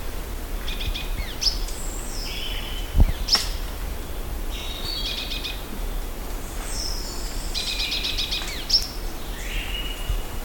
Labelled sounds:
Orange-bellied Euphonia (Euphonia xanthogaster)